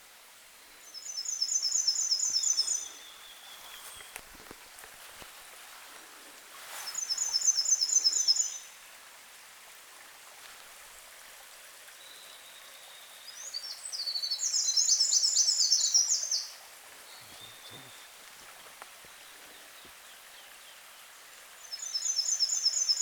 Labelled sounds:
Pale-legged Leaf Warbler (Phylloscopus tenellipes)
- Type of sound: song
- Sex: male
- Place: Gongju, Chungcheongnam-do, South Korea
- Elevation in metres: 300
- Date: 2017-05-04 10:00